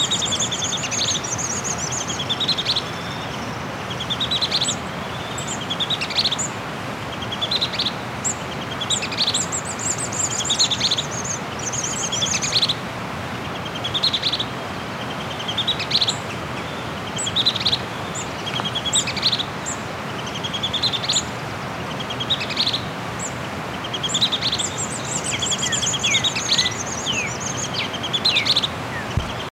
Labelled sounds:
Mouse-colored Tyrannulet (Phaeomyias murina)
- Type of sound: dawn song